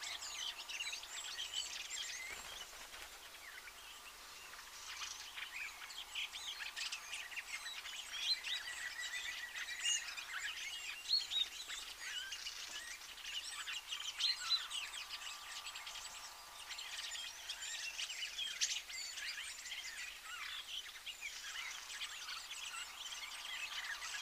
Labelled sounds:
Redwing (Turdus iliacus)